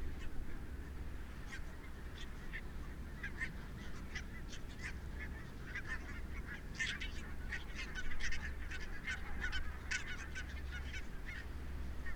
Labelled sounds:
Barnacle Goose (Branta leucopsis)